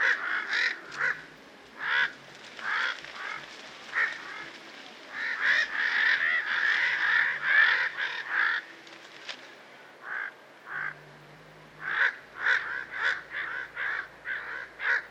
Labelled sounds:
Chihuahuan Raven (Corvus cryptoleucus)
- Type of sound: call